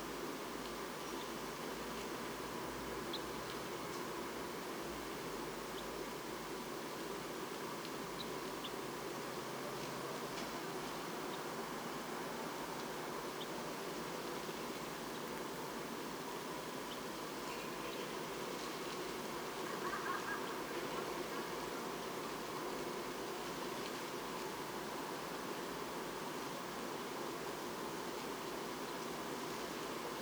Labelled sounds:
Ortolan Bunting (Emberiza hortulana)
- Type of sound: nocturnal flight call